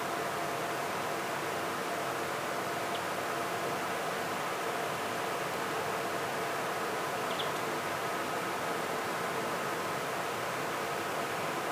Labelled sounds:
European Greenfinch (Chloris chloris)
- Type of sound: nocturnal flight call
- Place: Montpellier, Hérault, Occitanie, France
- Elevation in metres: 40
- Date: 2024-02-21 01:44
- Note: Une première en 4 ans d'enregistrements nocturnes systématiques